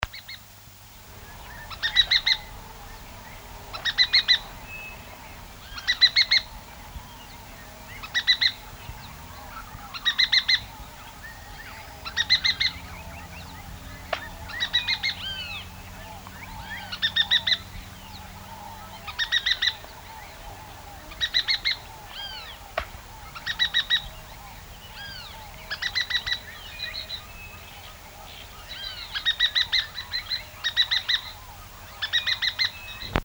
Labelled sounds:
White-whiskered Spinetail (Synallaxis candei)
- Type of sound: song
- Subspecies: venezuelensis
- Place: Sabana Grande (aprox 20 km al W de la ciudad de Riohacha), Municipio Riohacha, La Guajira, Colombia
- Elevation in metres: 3
- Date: 2000-11-01